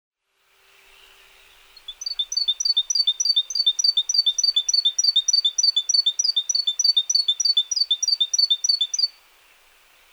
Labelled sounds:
Great Tit (Parus major)
- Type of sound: song
- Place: East Hertfordshire District (near Rye Meads), Hertfordshire, England, United Kingdom
- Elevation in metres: 30
- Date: 2014-02-13 14:46